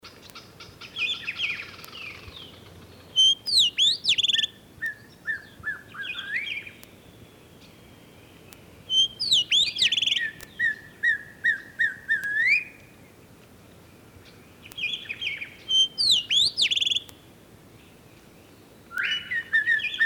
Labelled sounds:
Speckle-breasted Wren (Pheugopedius sclateri)
- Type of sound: song
- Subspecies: paucimaculatus
- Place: AM Ecuador Loja: Tambo Negro 10 km E Macará
- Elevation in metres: 650
- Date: 1991-02-05